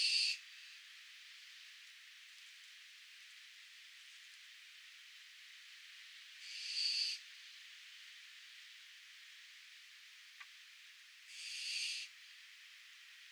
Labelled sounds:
Western Barn Owl (Tyto alba)